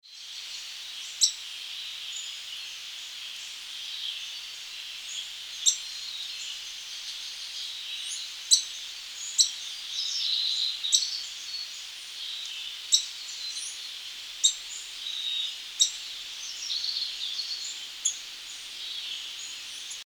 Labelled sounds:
Mottle-cheeked Tyrannulet (Phylloscartes ventralis)
- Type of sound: call
- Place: Aguas Calientes, Cuzco, Peru
- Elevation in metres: 2000
- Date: 2016-12-21